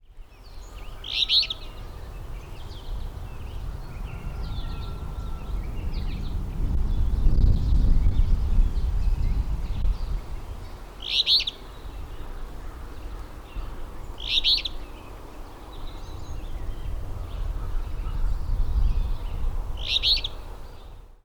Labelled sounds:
Alder Flycatcher (Empidonax alnorum)
- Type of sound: song
- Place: Milbridge, Washington County, Maine, United States
- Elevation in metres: 10
- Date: 2017-06-08 5:30
- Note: Natural vocalization, windy morning just behind the dock in a small wooded brushy lot. Bird was perched on a willow type bush about 8 feet up